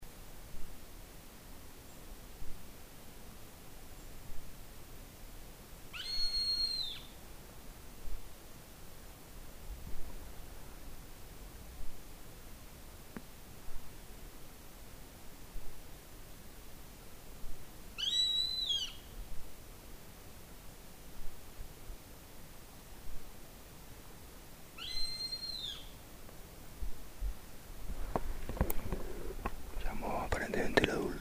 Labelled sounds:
White-throated Hawk (Buteo albigula)
- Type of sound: call
- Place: Refugio Neumeyer, Valle Challhuaco, Bariloche, Rio Negro, Argentina
- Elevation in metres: 1300
- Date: 2012-03-24